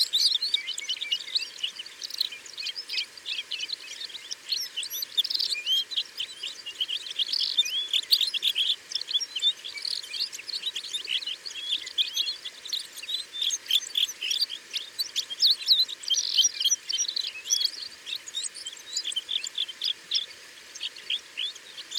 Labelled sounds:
Red Crossbill (Loxia curvirostra)
- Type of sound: song